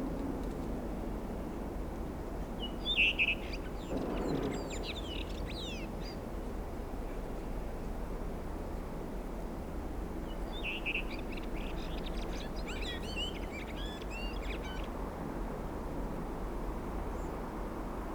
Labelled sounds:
Redwing (Turdus iliacus)
- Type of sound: song